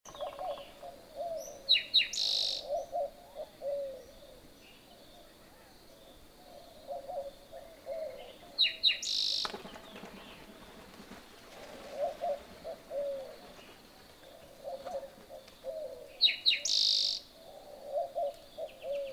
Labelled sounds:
Spotted Towhee (Pipilo maculatus)
- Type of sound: song
- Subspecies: montanus
- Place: Portal, Arizona, United States
- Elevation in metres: 1400
- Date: 2012-06-10 05:13
- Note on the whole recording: swtiches song types at 0:30; song at dawn